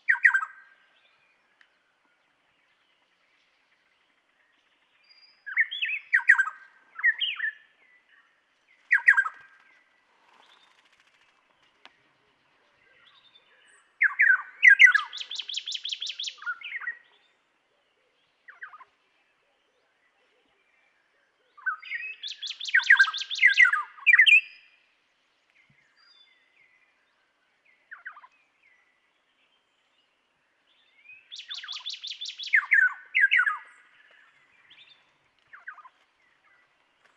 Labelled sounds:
Ethiopian Oriole (Oriolus monacha)
- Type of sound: song